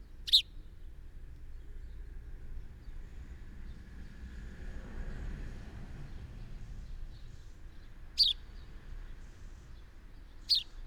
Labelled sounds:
Eurasian Tree Sparrow (Passer montanus)
- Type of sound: call